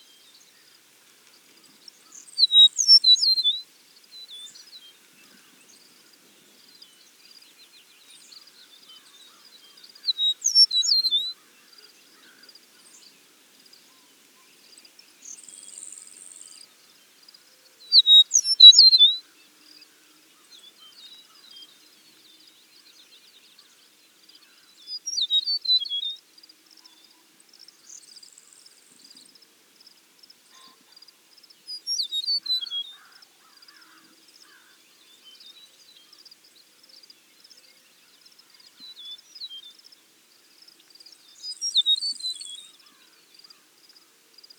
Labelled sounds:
Eastern Meadowlark (Sturnella magna)
- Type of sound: song